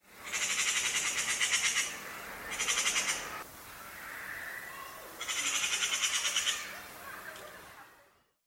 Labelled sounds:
Eurasian Magpie (Pica pica)
- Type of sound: alarm call
- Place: Colina do Sagrado Coração de Jesus, São Vicente, Braga, Portugal
- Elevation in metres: 240
- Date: 2021-11-11 10:26